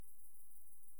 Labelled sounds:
Speckled Bush-cricket (Leptophyes punctatissima)
- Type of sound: calling song
- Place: Vaals, Vijlen, Groenenweg, Netherlands
- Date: 2017-09-01 22:00